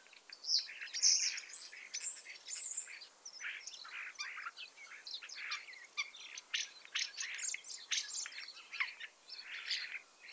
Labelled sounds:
Common Starling (Sturnus vulgaris)
- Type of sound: song